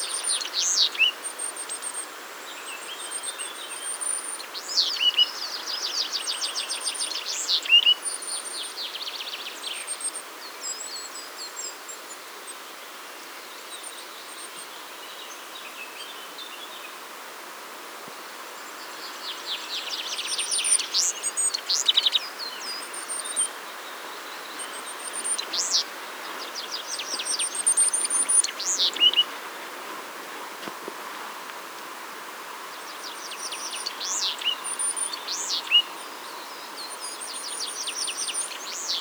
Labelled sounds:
Willow Tit (Poecile montanus)